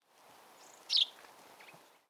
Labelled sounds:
Eurasian Tree Sparrow (Passer montanus)
- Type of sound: call
- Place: Järveküla, Viljandi Parish, Viljandi maakond, Estonia
- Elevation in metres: 50
- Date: 2024-01-20 11:00
- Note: "Chvip" call